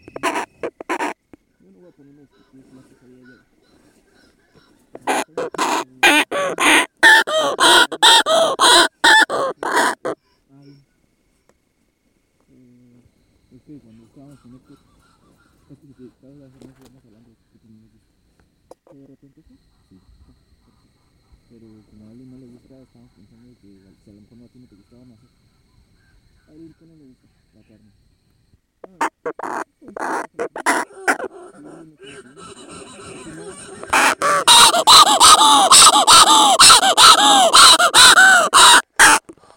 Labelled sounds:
Townsend's Shearwater (Puffinus auricularis)
- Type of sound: call